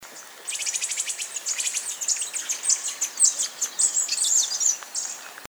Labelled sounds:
Scrub Tanager (Stilpnia vitriolina)
- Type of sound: song
- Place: Puembo, Distrito Metropolitano de Quito, Pichincha, Ecuador
- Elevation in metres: 2500
- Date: 2016-02-21 07:00
- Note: Song phrases from a pair as they moved through exotic plantings on hotel grounds